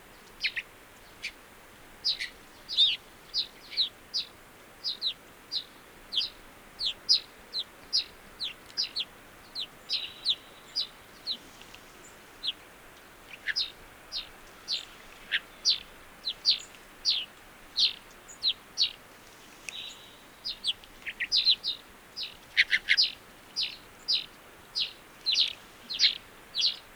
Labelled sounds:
Black Rosy Finch (Leucosticte atrata)
- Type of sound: call